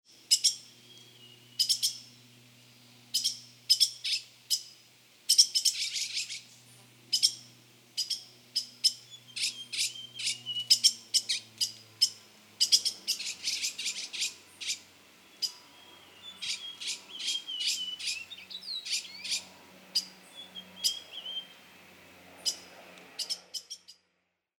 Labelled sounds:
Blue-black Grosbeak (Cyanoloxia cyanoides)
- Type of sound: excited calls
- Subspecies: cyanoides
- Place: Parque Metropolitano, Panama
- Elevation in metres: 30
- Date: 2010-12-24 10:40
- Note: I believe there were two males and one female interacting in a low thicket. The sharp chattering notes and the soft song phrases both seemed to be coming from the males, perhaps quarreling over the female. I tried to filter out aircraft noise in the background